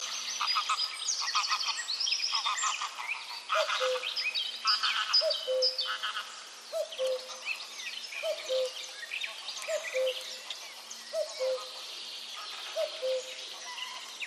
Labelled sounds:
Common Cuckoo (Cuculus canorus)
- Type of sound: song
- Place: Dordrecht, Dordrecht, Zuid-Holland, Netherlands
- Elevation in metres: 0
- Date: 2014-04-29 06:00